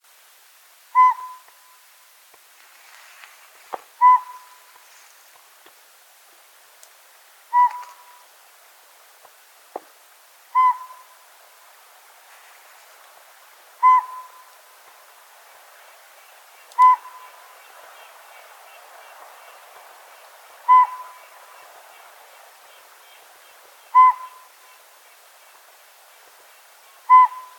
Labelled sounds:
Northern Pygmy Owl (Glaucidium californicum)
- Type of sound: call
- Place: Jasper Mtn Rd, Walla Walla County, Washington, United States
- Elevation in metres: 1000
- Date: 2018-02-12 09:00